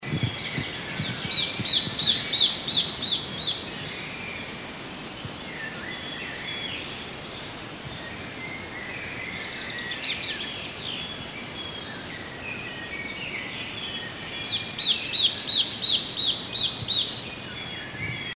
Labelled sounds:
Marsh Tit (Poecile palustris)
- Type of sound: song
- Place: Gurre Sø, Denmark
- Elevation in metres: 10
- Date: 1982-05-24
- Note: Tape ref. 1A 299-303